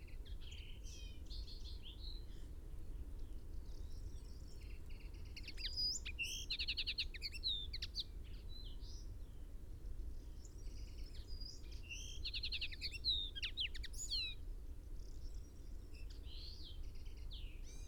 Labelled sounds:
Common Linnet (Linaria cannabina)